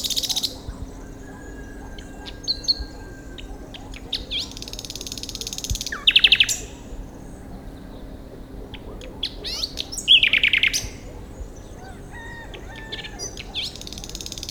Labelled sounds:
Common Nightingale (Luscinia megarhynchos)
- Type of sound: song